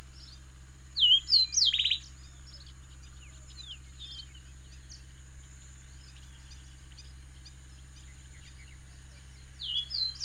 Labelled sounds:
Happy Wren (Pheugopedius felix)
- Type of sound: song
- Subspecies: sonorae
- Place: Salina, Sinaloa, Mexico
- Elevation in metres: 0
- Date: 2020-06-27 09:00